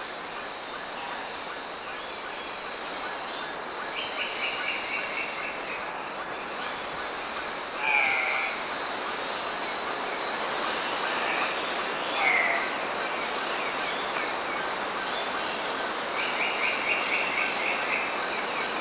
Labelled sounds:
Andean Cock-of-the-rock (Rupicola peruvianus)